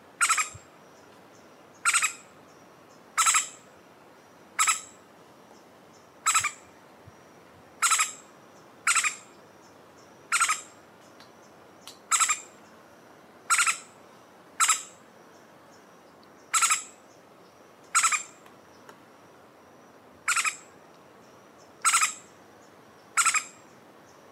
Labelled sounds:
Crimson-crested Woodpecker (Campephilus melanoleucos)
- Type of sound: call